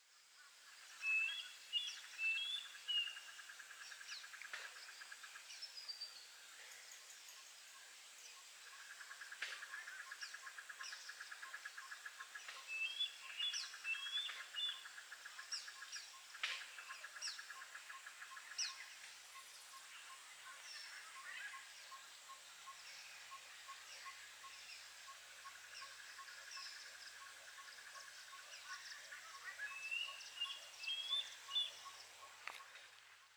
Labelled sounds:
Klaas's Cuckoo (Chrysococcyx klaas)
- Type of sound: song
- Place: Mont Kala area, Nkong, Central, Cameroon
- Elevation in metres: 800
- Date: 2014-08-30 12:30